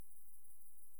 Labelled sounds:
Speckled Bush-cricket (Leptophyes punctatissima)
- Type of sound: calling song
- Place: Vaals, Vijlen, Groenenweg, Netherlands
- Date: 2017-09-01 22:00